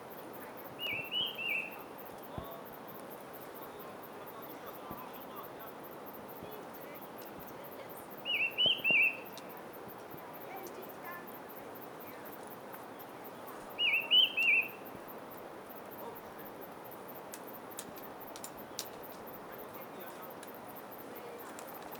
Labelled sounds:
White-whiskered Laughingthrush (Trochalopteron morrisonianum)
- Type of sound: song
- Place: Taiwan, Chiayi County, Taiwan Province
- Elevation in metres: 2800
- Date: 2020-05-28 10:16